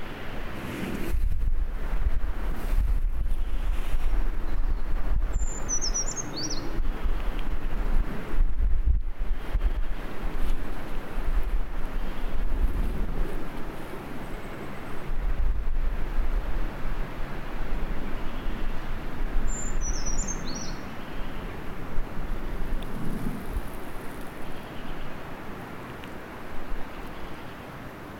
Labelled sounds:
Brown Creeper (Certhia americana)
- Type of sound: song